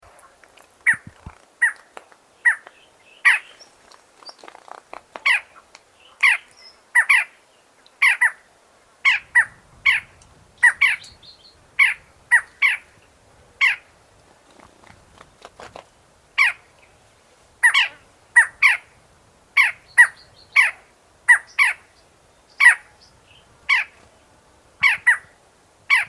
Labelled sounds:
Black-throated Barbet (Tricholaema melanocephala)
- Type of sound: call
- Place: Filtu area, Oromia, Ethiopia
- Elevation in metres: 1400
- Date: 2015-12-18